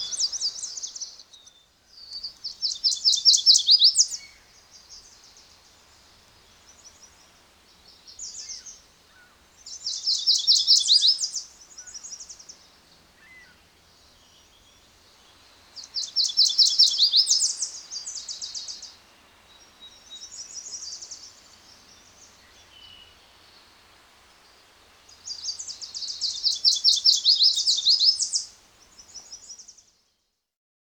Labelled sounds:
American Yellow Warbler (Setophaga aestiva)